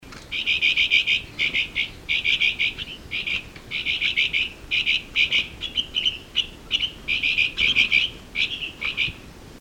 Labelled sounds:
Russet-crowned Warbler (Myiothlypis coronata)
- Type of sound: call
- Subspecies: elata
- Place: Imbabura: 10 km NW Cuellaje, Cord. de Toisan, Ecuador
- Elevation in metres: 3150
- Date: 1991-09-14